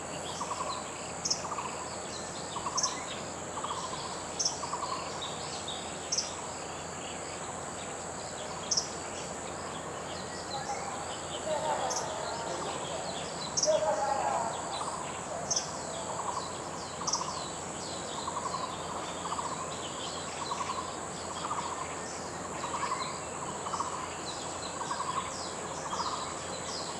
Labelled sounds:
Arctic Warbler (Phylloscopus borealis)
- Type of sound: call
- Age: adult
- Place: Taiwan (near Jiji), Nantou County, Taiwan Province, Taiwan
- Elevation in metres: 240
- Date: 2021-03-05 08:03
- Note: Double-noted version of presumably the borealis species call, with frequeny between 4,500-7,500 Hz. Sighted, color slightly dull